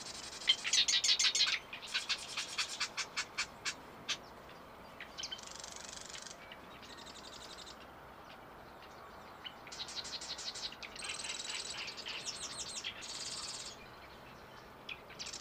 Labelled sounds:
Marsh Wren (Cistothorus palustris)